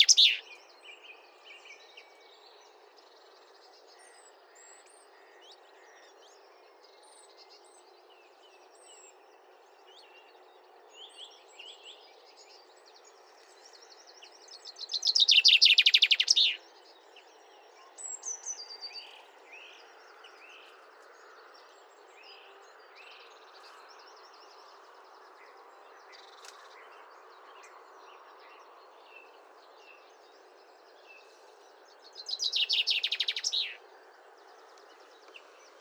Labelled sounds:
Common Chaffinch (Fringilla coelebs)
- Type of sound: song